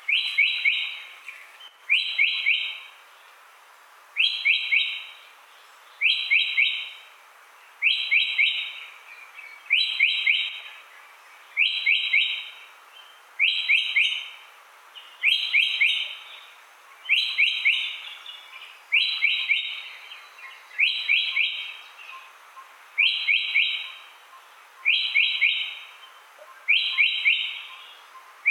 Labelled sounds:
Dusky Long-tailed Cuckoo (Cercococcyx mechowi)